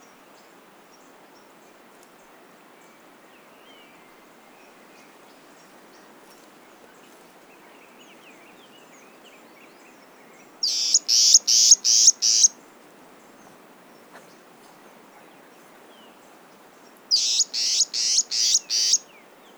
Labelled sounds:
Rufous-tailed Antbird (Drymophila genei)
- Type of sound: canto